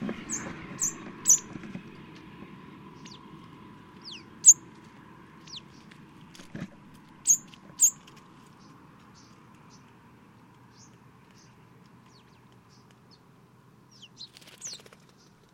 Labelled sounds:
Arabian Babbler (Argya squamiceps)
- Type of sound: alarm call
- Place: Yanqul, Oman
- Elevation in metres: 650
- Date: 2010-01-04 07:45
- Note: Apparently alarm calls. Also other type of call, which is much quieter, e.g. at 3-4 sec